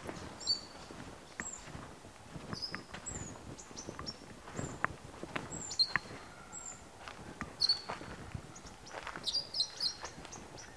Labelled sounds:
Meyer's Parrot (Poicephalus meyeri)
- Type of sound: call